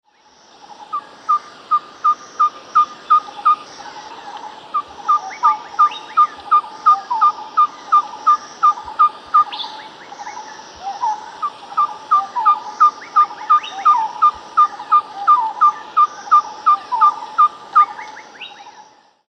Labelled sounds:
Grey-faced Tit-Babbler (Mixornis kelleyi)
- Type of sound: song
- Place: Cat Tien National Park, Cochinchina, Vietnam
- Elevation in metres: 100
- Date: 2003-02-28